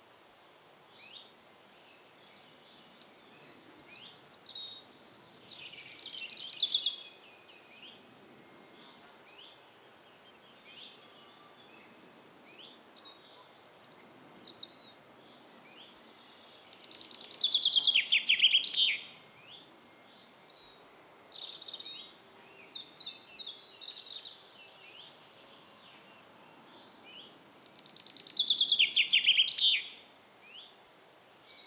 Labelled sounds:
Common Chaffinch (Fringilla coelebs)
- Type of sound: song